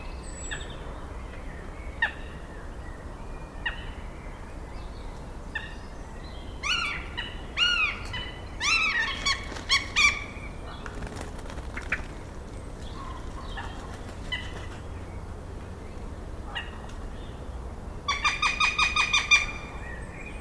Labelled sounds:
Northern Goshawk (Accipiter gentilis)
- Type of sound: call
- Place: Le Bois-Plage-en-Ré, Charente-Maritime, Nouvelle-Aquitaine, France
- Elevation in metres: 10
- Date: 2013-05-06 11:00